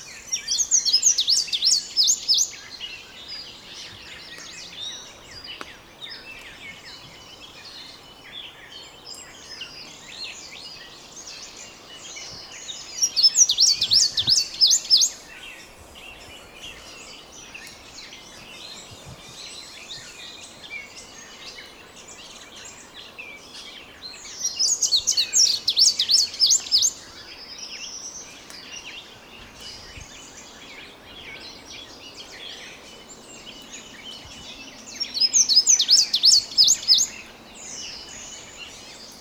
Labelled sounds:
Indigo Bunting (Passerina cyanea)
- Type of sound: song